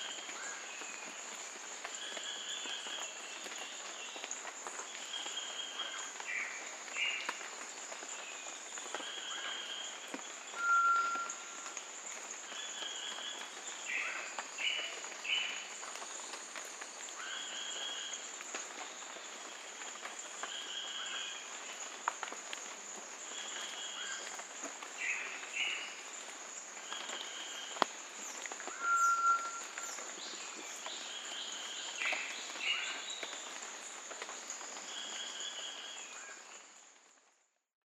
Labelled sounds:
Solitary Tinamou (Tinamus solitarius)
- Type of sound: call